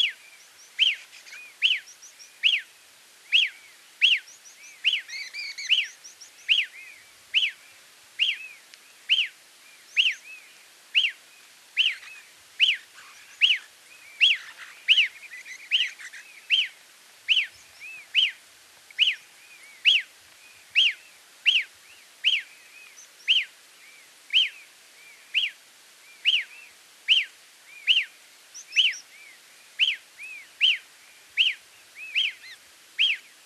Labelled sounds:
Chilean Elaenia (Elaenia chilensis)